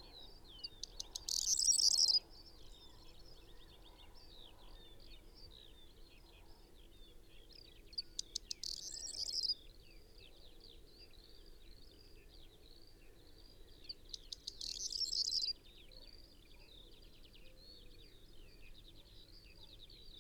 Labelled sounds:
Corn Bunting (Emberiza calandra)
- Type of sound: song